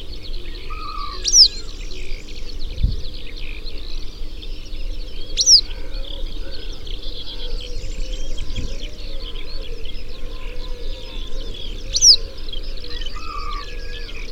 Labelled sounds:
Western Yellow Wagtail (Motacilla flava)
- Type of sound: call